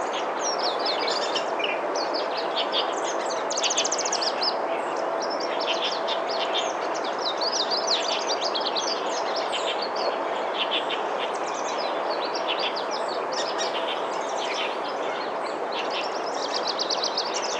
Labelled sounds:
Pallas's Leaf Warbler (Phylloscopus proregulus)
- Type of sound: song
- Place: 浙江, China
- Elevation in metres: 4
- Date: 2024-03-14 12:00
- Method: in net